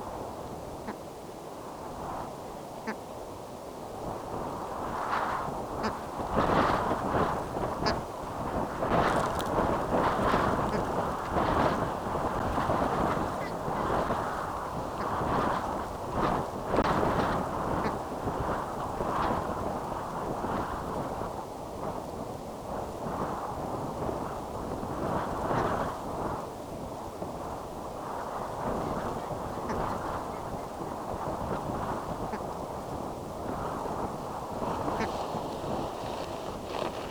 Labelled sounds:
Great Skua (Stercorarius skua)